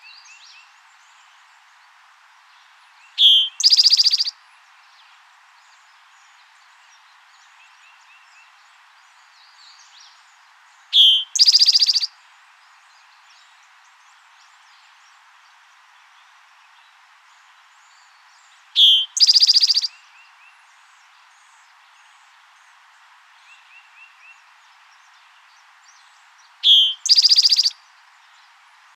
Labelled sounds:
Eastern Towhee (Pipilo erythrophthalmus)
- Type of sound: song